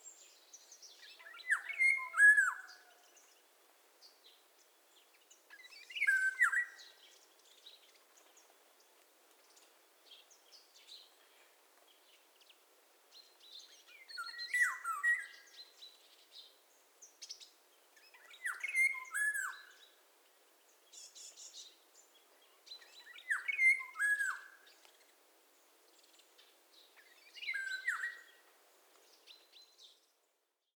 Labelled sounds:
Eurasian Golden Oriole (Oriolus oriolus)
- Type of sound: song